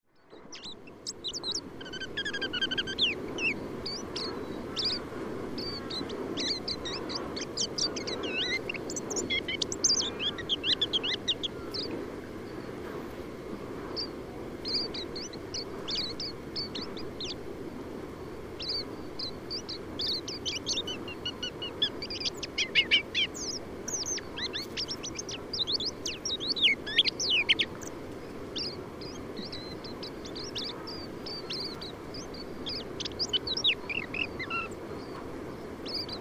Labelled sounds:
Silvereye (Zosterops lateralis)
- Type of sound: subsong
- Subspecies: chloronotus
- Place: Golf Course, Rottnest Island, Australia
- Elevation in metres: 6
- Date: 2012-05-05 16:27
- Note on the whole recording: Prolonged stream of warbling notes from a foraging bird.Recording equipment: Telinga Pro 7 Stereo Dat Mic, Sound devices 702